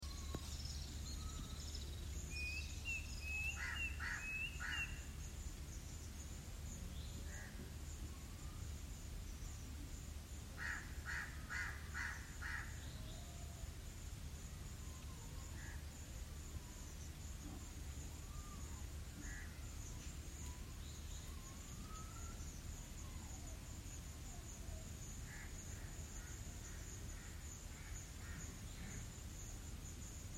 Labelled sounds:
Klaas's Cuckoo (Chrysococcyx klaas)
- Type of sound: call, song
- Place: Kilifi County, Kenya
- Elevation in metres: 0
- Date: 2018-03-02 10:27